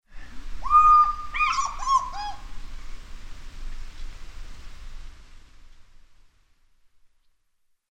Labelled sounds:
African Fish Eagle (Haliaeetus vocifer)
- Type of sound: call
- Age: adult
- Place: S62 near Letaba Restcamp, Kruger NP, Limpopo, South Africa
- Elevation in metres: 240
- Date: 2019-06-12 15:10
- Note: Calling from a tall trees near the Letaba River. Recorded on iPhone 8